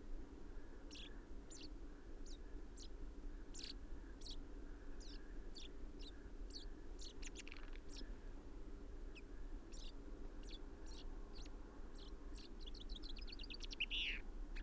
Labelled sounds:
Common Chaffinch (Fringilla coelebs)